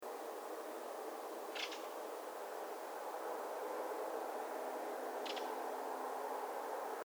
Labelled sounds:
Ring Ouzel (Turdus torquatus)
- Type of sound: call, flight call, nocturnal flight call
- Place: Mortel, Mook en Middelaar, Limburg, Netherlands
- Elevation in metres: 20
- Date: 2020-10-17 04:53